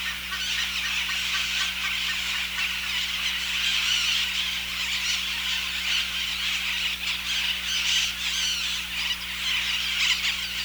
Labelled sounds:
Blue-crowned Parakeet (Thectocercus acuticaudatus)
- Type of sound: flight call